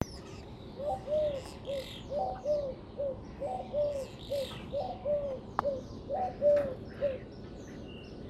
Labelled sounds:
Eurasian Collared Dove (Streptopelia decaocto)
- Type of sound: song
- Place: Mykolaivs'kyi district, Lviv Oblast, Ukraine
- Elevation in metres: 260
- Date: 2021-03-19 07:30